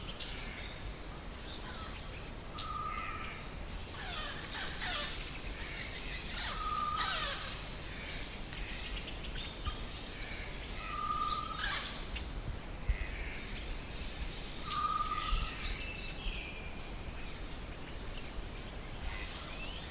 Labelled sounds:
Solitary Tinamou (Tinamus solitarius)
- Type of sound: song